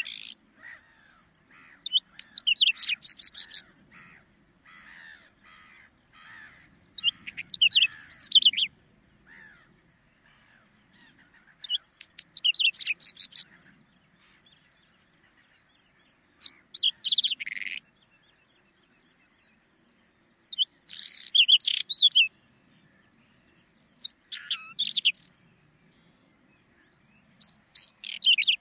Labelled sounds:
Whinchat (Saxicola rubetra)